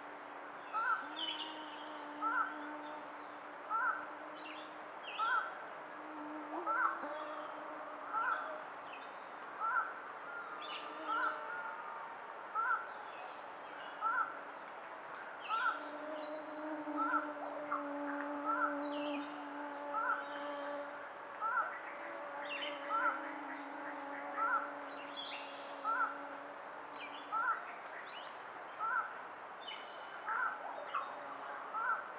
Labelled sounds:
Highland Tinamou (Nothocercus bonapartei)
- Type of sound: song